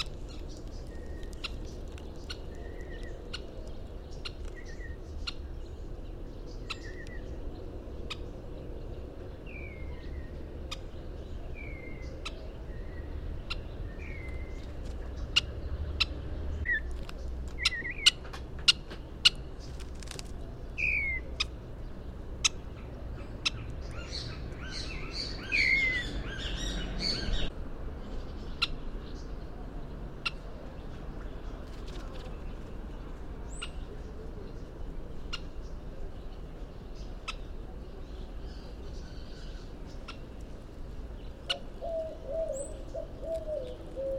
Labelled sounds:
Western Kingbird (Tyrannus verticalis)
- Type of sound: call